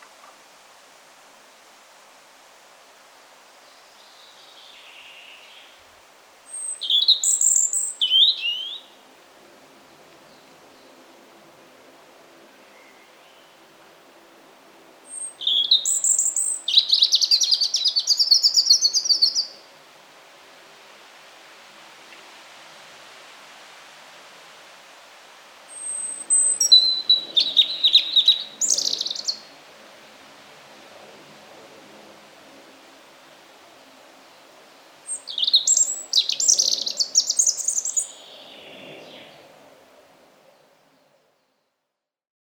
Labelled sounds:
European Robin (Erithacus rubecula)
- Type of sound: song